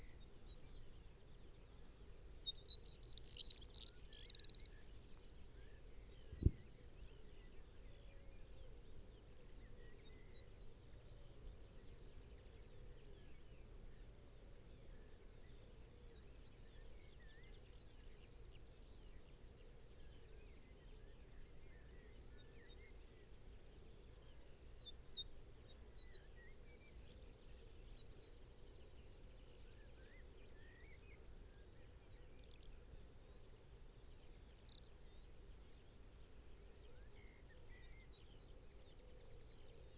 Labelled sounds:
Corn Bunting (Emberiza calandra)
- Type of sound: song
- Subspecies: calandra
- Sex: male
- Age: adult
- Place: Ryedale District (near West Lutton), North Yorkshire, England, United Kingdom
- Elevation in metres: 100
- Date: 2022-06-02 06:54